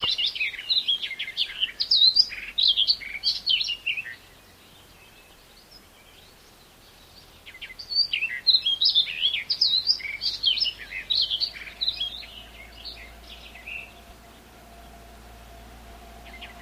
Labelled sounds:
Barred Warbler (Curruca nisoria)
- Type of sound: song
- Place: Estonia (Hobesalu), Estonia
- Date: 2011-06-05 16:08